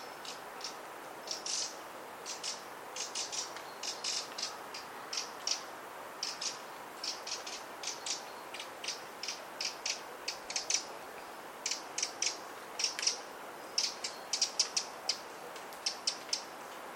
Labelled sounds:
Eurasian Wren (Troglodytes troglodytes)